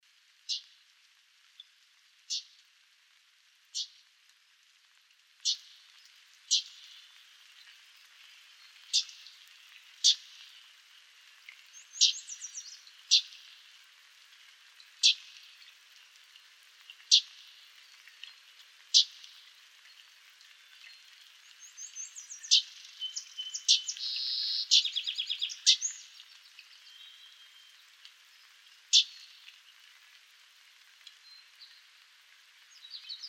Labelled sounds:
Common Yellowthroat (Geothlypis trichas)
- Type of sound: call, song
- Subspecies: arizela
- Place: Stewart, British Columbia, Canada
- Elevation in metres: 20
- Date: 2014-06-23 08:43
- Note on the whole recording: arizela = occidentalis for some, e.g. Gibon & Kessel 1997, but not Birds of B.C.; 1st recording of this individual